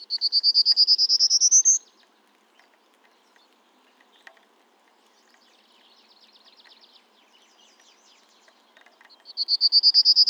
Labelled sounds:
Prairie Warbler (Setophaga discolor)
- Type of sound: song